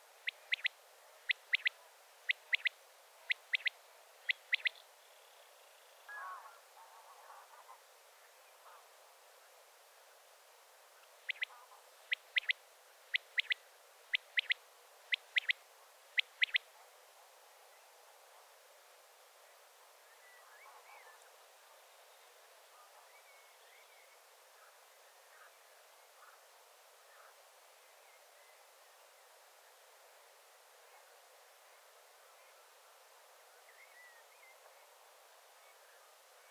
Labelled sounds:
Common Quail (Coturnix coturnix)
- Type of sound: song